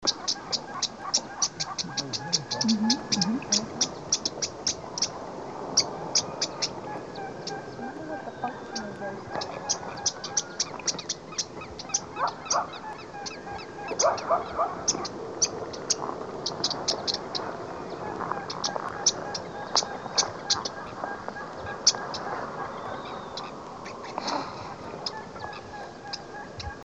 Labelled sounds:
Rusty-crowned Tit-Spinetail (Leptasthenura pileata)
- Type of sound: call
- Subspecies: cajabambae
- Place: Cruz Conga, Cajamarca, Peru
- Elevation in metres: 3180